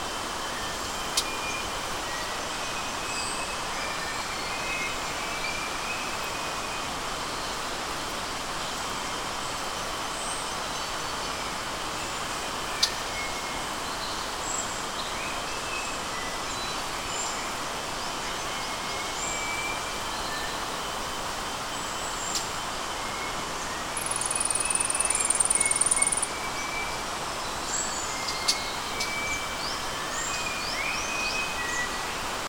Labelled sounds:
Yellow-eared Spiderhunter (Arachnothera chrysogenys)
- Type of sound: call